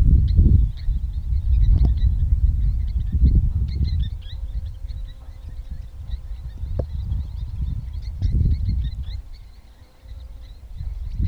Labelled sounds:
Quailfinch (Ortygospiza atricollis)